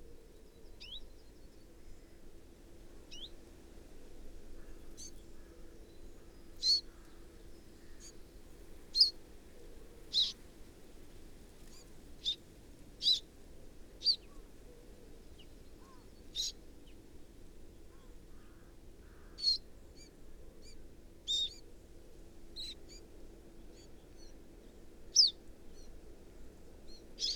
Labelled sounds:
Common Chiffchaff (Phylloscopus collybita)
- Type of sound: call